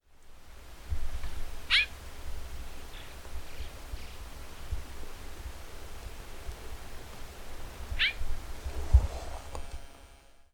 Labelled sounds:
Large-billed Seed Finch (Sporophila crassirostris)
- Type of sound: call
- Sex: male
- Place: Estrada Perdida, Parque Nacional do Viruá, Caracaraí, Roraima, Brazil
- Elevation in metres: 50
- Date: 2018-02-22 07:30